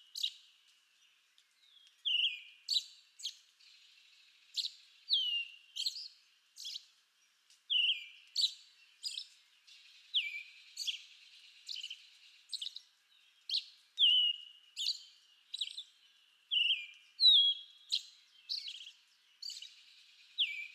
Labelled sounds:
American Robin (Turdus migratorius)
- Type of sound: song